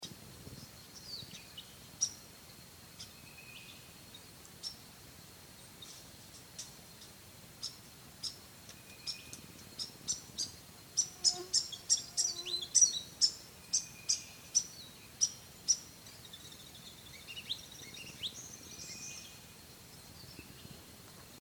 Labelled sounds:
Grey Fantail (Rhipidura albiscapa)
- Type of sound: song
- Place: Bellawongarah, NSW, Australia
- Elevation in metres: 420
- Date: 2011-12-16 17:25
- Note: Chips and song